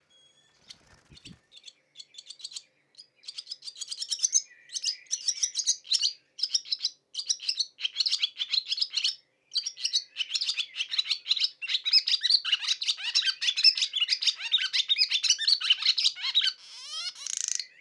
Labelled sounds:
Barn Swallow (Hirundo rustica)
- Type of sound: call, song
- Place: near Hessay, York, England, United Kingdom
- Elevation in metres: 20
- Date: 2021-05-11 05:00
- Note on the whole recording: song at nest site; very close, mic at 20cm, unmodified